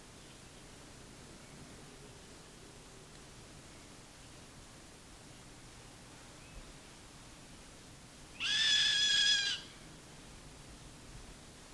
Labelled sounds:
White-throated Hawk (Buteo albigula)
- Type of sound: call